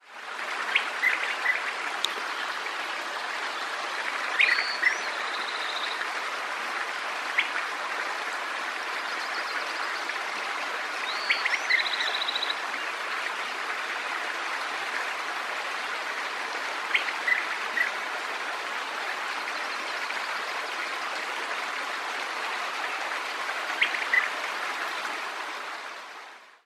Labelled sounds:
Brown-crested Flycatcher (Myiarchus tyrannulus)
- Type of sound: call
- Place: Proctor parking and trailhead, Madera Canyon, Arizona, United States
- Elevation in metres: 1400
- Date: 2015-04-20 08:43